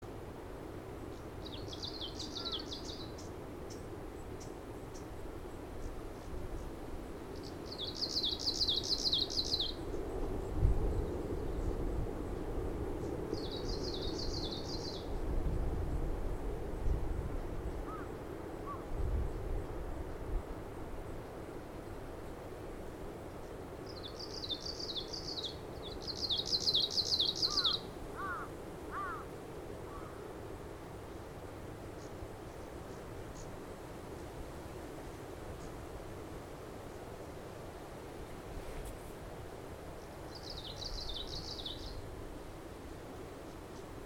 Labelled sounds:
Kamchatka Leaf Warbler (Phylloscopus examinandus)
- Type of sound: song
- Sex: male
- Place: selo Gornoye, ostrov Iturup, Sakhalinskaya oblast', Russian Federation
- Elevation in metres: 70
- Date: 2017-08-08 19:45
- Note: singing of two males is heard